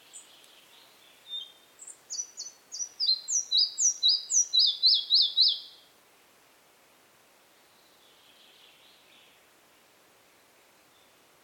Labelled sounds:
Red-breasted Flycatcher (Ficedula parva)
- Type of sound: song
- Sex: male
- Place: Gmina Szczytna (near Kudowa-Zdrój), Kłodzko County, Lower Silesian Voivodeship, Poland
- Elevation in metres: 750
- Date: 2022-05-18 16:20
- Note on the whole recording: deciduous forest on slope